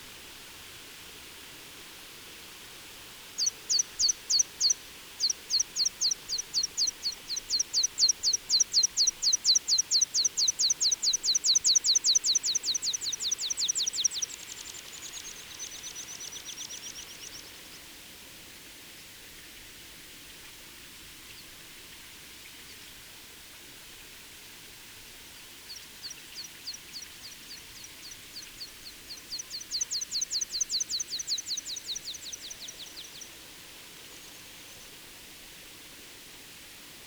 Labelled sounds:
Water Pipit (Anthus spinoletta)